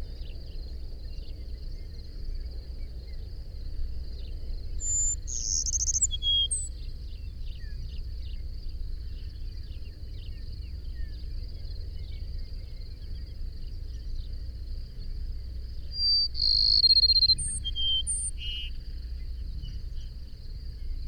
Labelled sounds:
Cassin's Sparrow (Peucaea cassinii)
- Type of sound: song